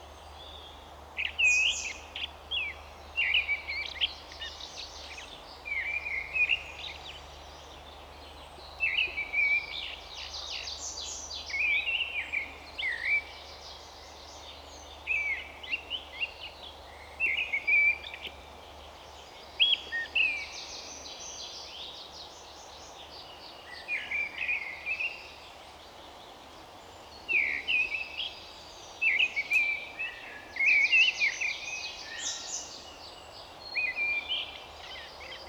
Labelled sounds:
Mistle Thrush (Turdus viscivorus)
- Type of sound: song
- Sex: male
- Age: adult
- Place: Svanninge Bjerge, Faaborg-Midtfyn Municipality, Region of Southern Denmark, Denmark
- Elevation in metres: 90
- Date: 2022-05-20 15:30